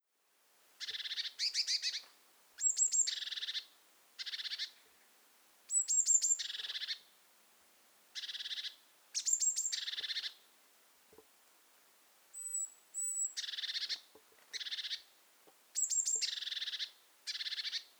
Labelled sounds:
Eurasian Blue Tit (Cyanistes caeruleus)
- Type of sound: call
- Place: Kanaküla, Saarde Parish, Pärnu maakond, Estonia
- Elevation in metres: 40
- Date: 2020-03-22 18:30